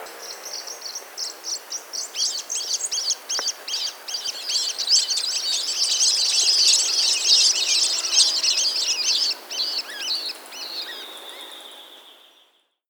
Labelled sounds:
White-collared Swift (Streptoprocne zonaris)
- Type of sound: flight call
- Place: Mana Dulce, Cundinamarca, Colombia
- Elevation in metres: 380
- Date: 2020-06-01 16:30